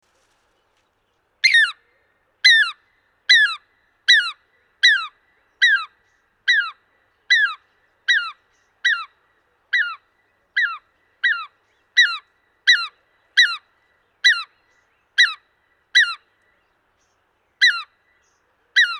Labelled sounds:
Hemprich's Hornbill (Lophoceros hemprichii)
- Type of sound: call
- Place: Simbo Resort, Lake Langano, Ethiopia
- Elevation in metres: 1600
- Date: 2014-12-28 08:40